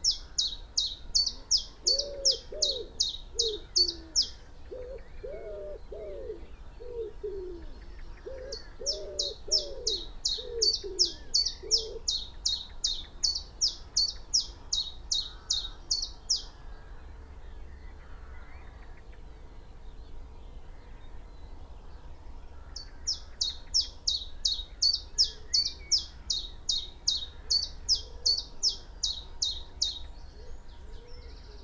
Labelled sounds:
Carrion Crow (Corvus corone)